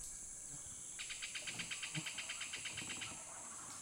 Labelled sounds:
Ringed Kingfisher (Megaceryle torquata)
- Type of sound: song
- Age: adult
- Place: Puerto Boyacá, Boyacá, Colombia
- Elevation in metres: 130
- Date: 2020-07-20 07:30